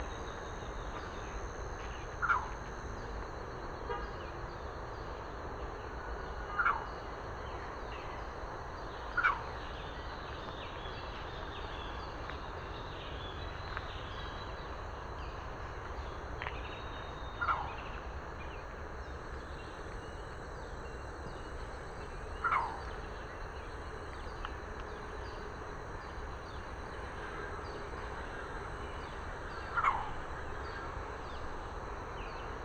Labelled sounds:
Green Heron (Butorides virescens)
- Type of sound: call
- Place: UJAT Dacbiol, Villahermosa, Centro Municipality, Tabasco, Mexico
- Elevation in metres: 10
- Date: 2024-04-08 05:56